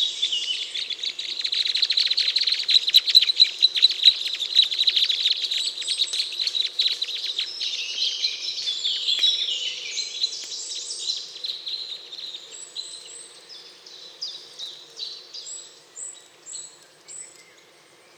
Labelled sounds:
Red Crossbill (Loxia curvirostra)